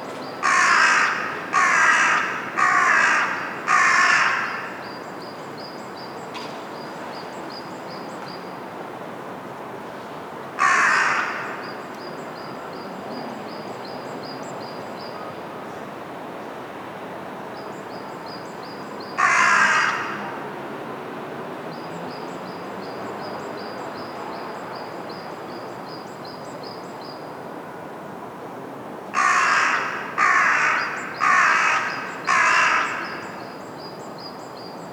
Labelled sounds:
Carrion Crow (Corvus corone)
- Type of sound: call